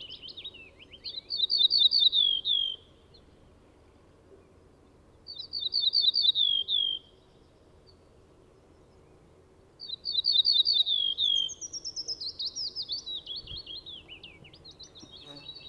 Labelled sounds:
Ortolan Bunting (Emberiza hortulana)